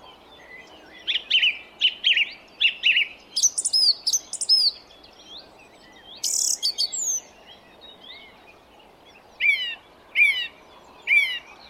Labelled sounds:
Song Thrush (Turdus philomelos)
- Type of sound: song